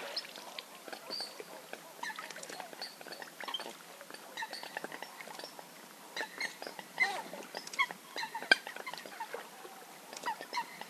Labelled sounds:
Eurasian Coot (Fulica atra)
- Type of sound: call